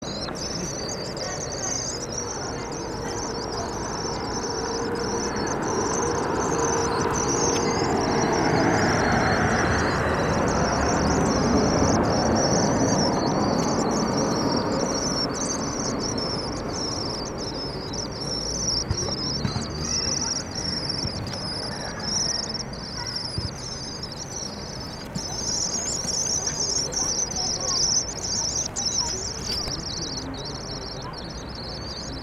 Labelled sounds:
Common Swift (Apus apus)
- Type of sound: begging call
- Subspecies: apus
- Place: Башмачникова (near Cheboksary), gorod Cheboksary, Chuvashia, Russian Federation
- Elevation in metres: 160
- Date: 2019-08-03 18:00